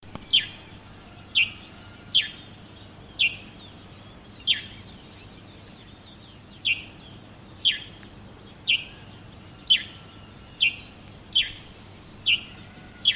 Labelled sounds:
Northern Grey-headed Sparrow (Passer griseus)
- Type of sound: song
- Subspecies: ugandae
- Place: Lake Victoria Serena Resort, Kyadondo, Mpigi, Central Region, Uganda
- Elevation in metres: 1200
- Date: 2012-12-17 16:00